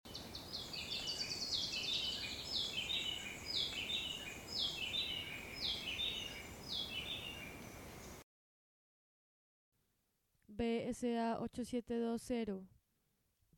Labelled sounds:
Grey-breasted Wood Wren (Henicorhina leucophrys)
- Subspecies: leucophrys
- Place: Vereda Carrizal, Sisavita, Colombia
- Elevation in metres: 2400
- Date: 2002-03-22